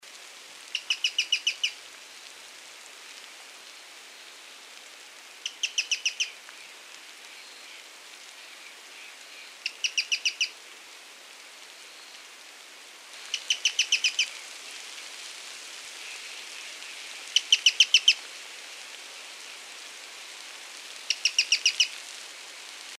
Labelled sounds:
Pearly-vented Tody-Tyrant (Hemitriccus margaritaceiventer)